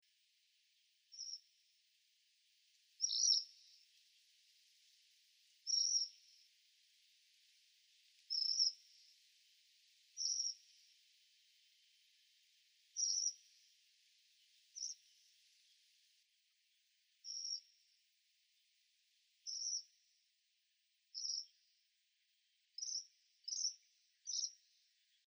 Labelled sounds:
Ryukyu Minivet (Pericrocotus tegimae)
- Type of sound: call
- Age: adult
- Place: Tianma Mountain, Shanghai, China
- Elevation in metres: 0
- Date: 2021-11-21 07:09